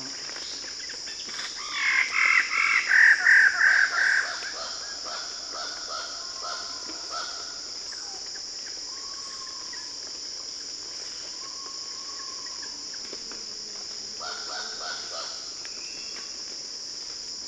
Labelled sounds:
Long-billed Crow (Corvus validus)
- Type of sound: call